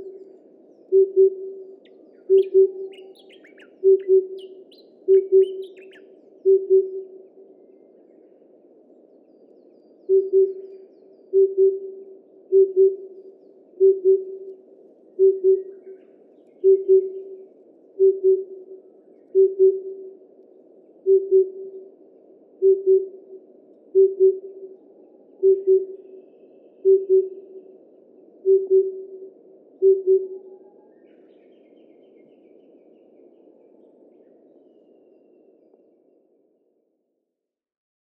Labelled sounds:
Oriental Cuckoo (Cuculus optatus)
- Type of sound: song